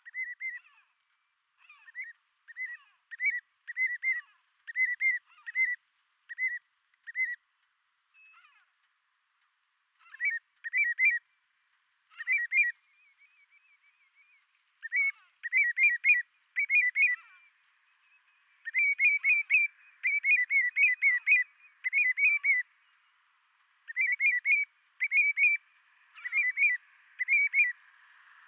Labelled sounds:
Common Redshank (Tringa totanus)
- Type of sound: call
- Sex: male
- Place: Tromsø, Troms, Norway
- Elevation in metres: 10
- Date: 2006-05-17 17:30